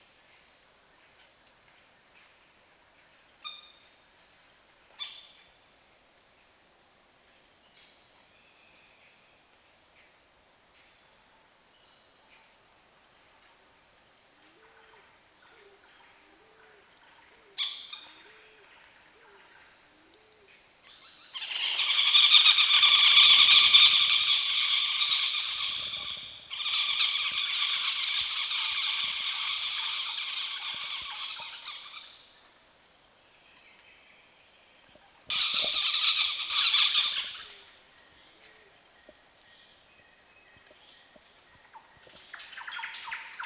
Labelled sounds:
Ochre-marked Parakeet (Pyrrhura cruentata)